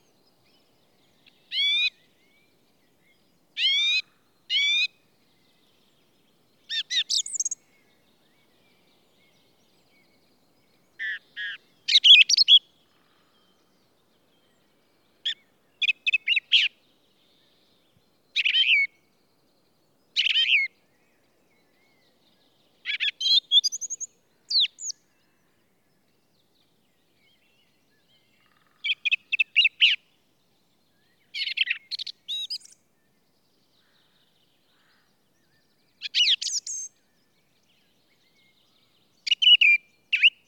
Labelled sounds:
Song Thrush (Turdus philomelos)
- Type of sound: song
- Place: Askö, Västerås, Sweden
- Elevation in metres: 10
- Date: 2015-04-04 06:27
- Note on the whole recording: Song from a bird in the top of a birch at the edge of an open area